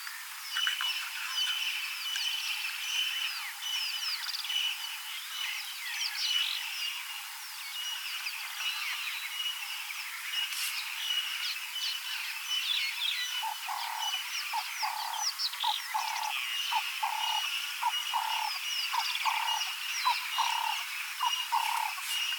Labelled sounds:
Crested Francolin (Ortygornis sephaena)
- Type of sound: song
- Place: Babati, Manyara Region, Tanzania
- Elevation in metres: 1000
- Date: 2018-06-14 10:00
- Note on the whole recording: In the buch. Maybe Striped Kingfisher (Halcyon chelicuti). But, more probably, Crested Francolin. Thank you for advise. Bernard ID confirmed by James Bradley